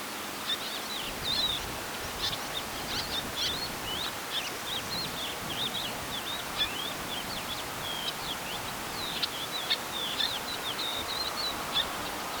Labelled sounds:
Crested Lark (Galerida cristata)
- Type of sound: flight call
- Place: Cabanas de Tavira (near Cabanas), Tavira, Faro, Portugal
- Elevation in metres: 0
- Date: 2019-05-04 11:25